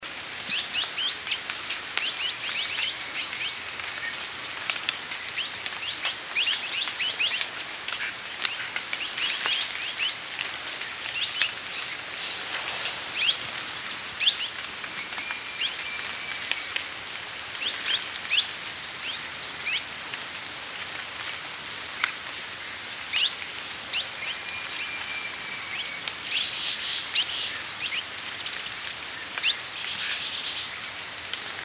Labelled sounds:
Green-headed Tanager (Tangara seledon)
- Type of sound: call
- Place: Boraceia Biological Station, SP state, Brazil
- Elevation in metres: 950
- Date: 2000-06-02 06:35
- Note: edge of montane forest - small flock, quite high in tree on bank (c.20m from mic)